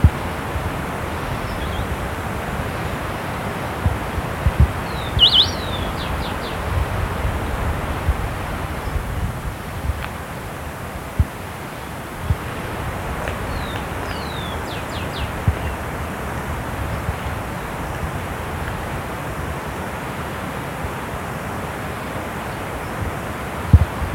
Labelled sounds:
Andean Tinamou (Nothoprocta pentlandii)
- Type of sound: song